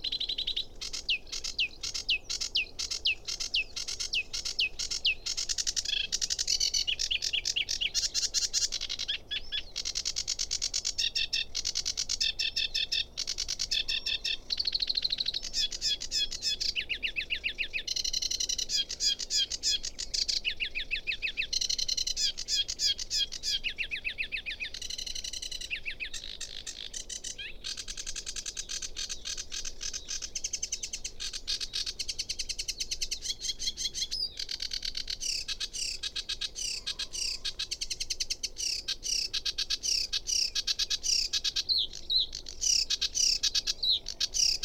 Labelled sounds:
Sedge Warbler (Acrocephalus schoenobaenus)
- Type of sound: song